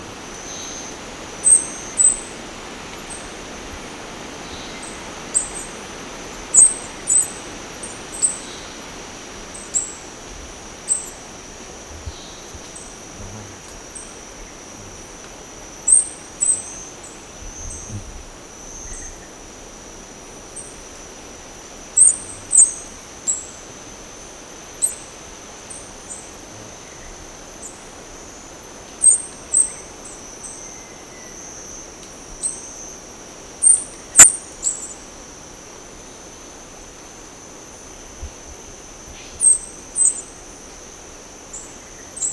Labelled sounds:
Bar-breasted Piculet (Picumnus aurifrons)
- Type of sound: call
- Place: Noel Kempff Mercado National Park, Huanchaca Dos, Bolivia
- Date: 2002-11-10 17:00
- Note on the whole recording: Perch height 4 m. Distance to mike: 7 m. Response to playback. Bird approached on playback. single bird giving series of high-pitched call notes. Habitat: Evergreen lowland forest, Gallery forest. Ref: NKM06B455